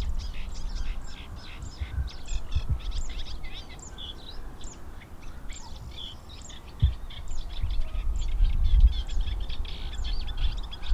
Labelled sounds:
Eurasian Reed Warbler (Acrocephalus scirpaceus)
- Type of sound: song